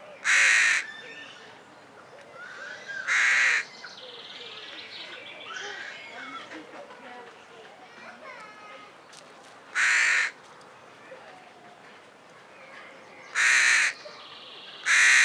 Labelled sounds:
Carrion Crow (Corvus corone)
- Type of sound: begging call